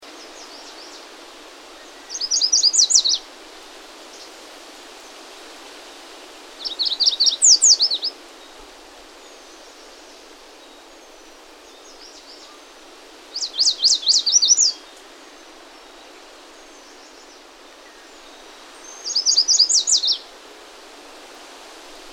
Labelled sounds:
American Yellow Warbler (Setophaga aestiva)
- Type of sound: km south of Fishing Lake, SK ? song
- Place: Canada
- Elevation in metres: 3
- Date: 2013-06-04 10:20